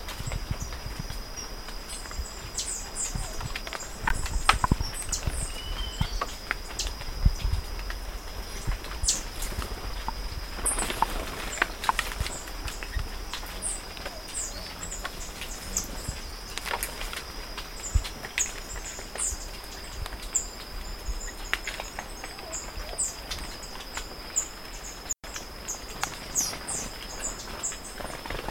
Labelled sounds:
Sira Tanager (Stilpnia phillipsi)
- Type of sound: call